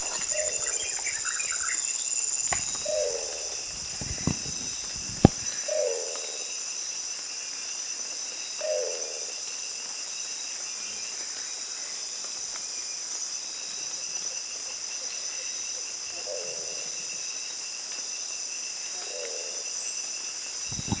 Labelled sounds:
Great Blue Turaco (Corythaeola cristata)
- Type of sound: call
- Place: Ankasa NP Ghana, Ghana
- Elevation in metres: 20
- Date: 2021-11-09 16:30